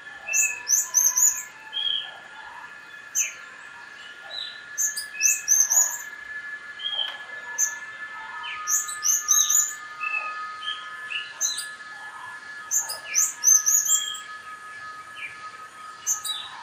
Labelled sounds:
Crowned Slaty Flycatcher (Griseotyrannus aurantioatrocristatus)
- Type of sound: song